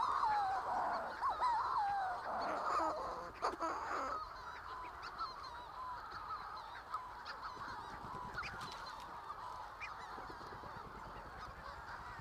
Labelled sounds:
Manx Shearwater (Puffinus puffinus)
- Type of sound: call